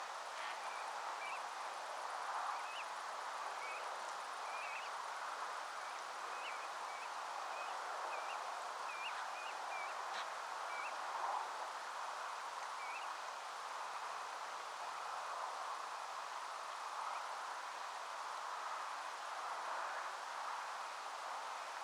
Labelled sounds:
Common Ringed Plover (Charadrius hiaticula)
- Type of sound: nocturnal flight call
- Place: Augan, Morbihan, Bretagne, France
- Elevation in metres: 90
- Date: 2020-08-23 22:00